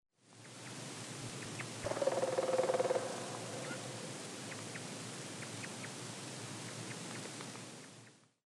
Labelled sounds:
Grey-headed Woodpecker (Picus canus)
- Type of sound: drumming
- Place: Fågelvägen, Östervåla, Uppland, Sweden
- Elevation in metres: 70
- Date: 2013-03-23 06:19